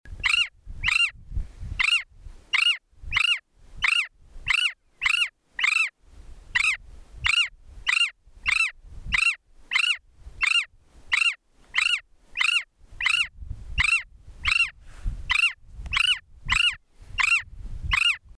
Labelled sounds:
Long-tailed Jaeger (Stercorarius longicaudus)
- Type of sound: alarm call
- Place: Sorsele, Västerbottens län, Sweden
- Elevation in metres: 850
- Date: 2010-07-08 12:30
- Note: Large downy chick calling in the hand while being ringed